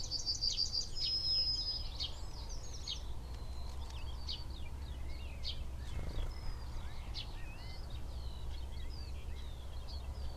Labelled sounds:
Common Chiffchaff (Phylloscopus collybita)